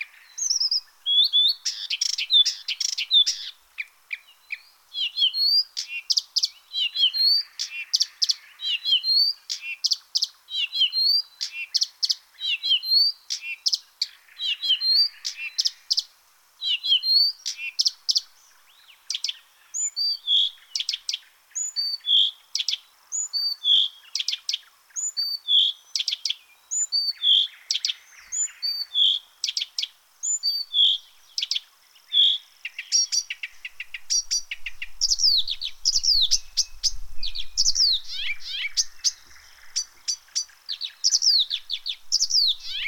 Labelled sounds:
Blyth's Reed Warbler (Acrocephalus dumetorum)